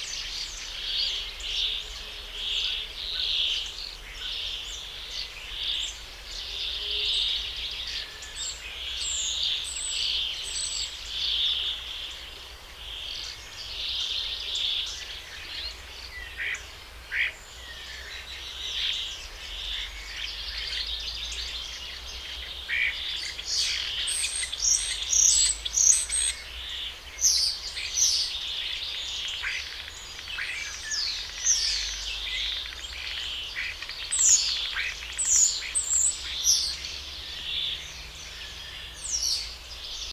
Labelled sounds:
Brambling (Fringilla montifringilla)
- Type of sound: song